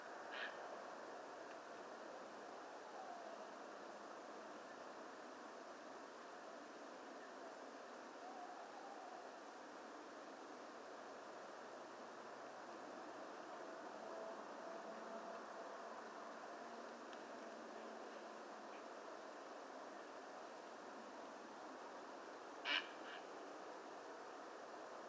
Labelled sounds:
Purple Heron (Ardea purpurea)
- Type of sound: nocturnal flight call
- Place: Albussac, Corrèze, Nouvelle-Aquitaine, France
- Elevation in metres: 440
- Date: 2020-10-12 21:25
- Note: Deux oiseaux